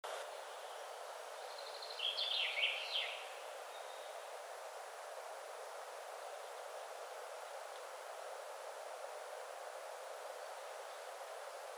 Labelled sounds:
Common Chaffinch (Fringilla coelebs)
- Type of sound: call, song
- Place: Fischach (near Augsburg), Schwaben, Bayern, Germany
- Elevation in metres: 500
- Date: 2016-06-29 21:00